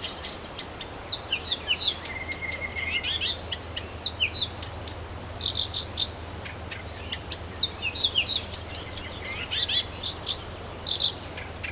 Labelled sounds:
Blyth's Reed Warbler (Acrocephalus dumetorum)
- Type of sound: song